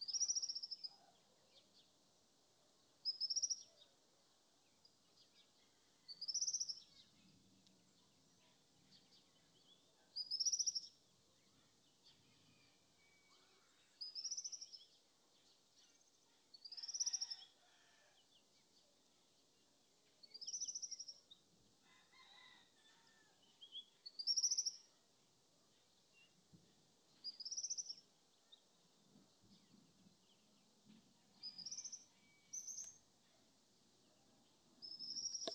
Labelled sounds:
Tropical Kingbird (Tyrannus melancholicus)
- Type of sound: song